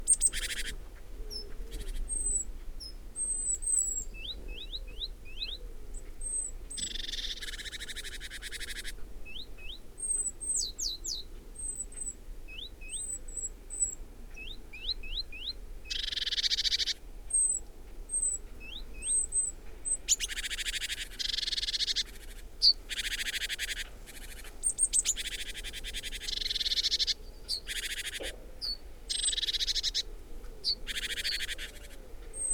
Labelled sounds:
Great Tit (Parus major)
- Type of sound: call
- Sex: female, male
- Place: Ryedale District (near Helperthorpe), North Yorkshire, England, United Kingdom
- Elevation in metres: 80
- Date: 2013-08-11 06:14
- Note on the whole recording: Great tit calls ... not filtered ... parabolic ... a pair in conversation ... irrigation machine clonking? in the background